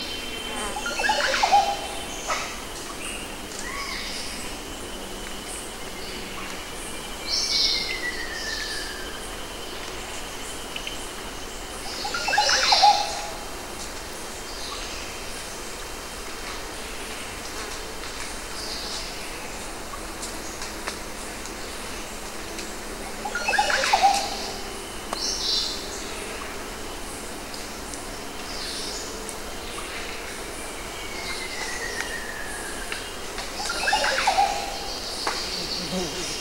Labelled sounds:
Montezuma Oropendola (Psarocolius montezuma)